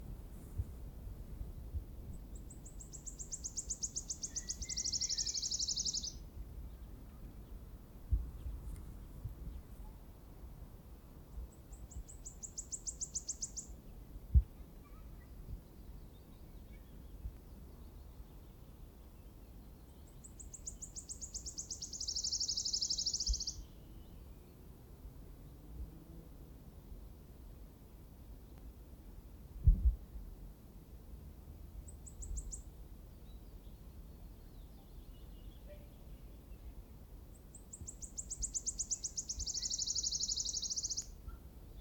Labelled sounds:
Wood Warbler (Phylloscopus sibilatrix)
- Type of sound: song
- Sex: male
- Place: Bergen, Bergen, Vestland, Norway
- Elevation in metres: 70
- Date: 2021-05-15 17:30